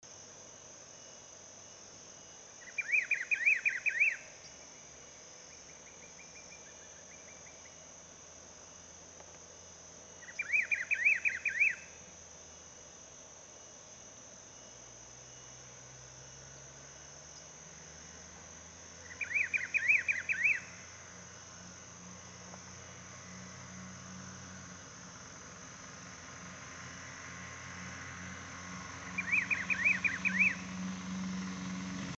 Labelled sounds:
Rufous-browed Peppershrike (Cyclarhis gujanensis)
- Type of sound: song
- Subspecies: ochrocephala
- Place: Lavalleja, Campanero, Eufores S.A. Eucaliptus Forest, Uruguay
- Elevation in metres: 100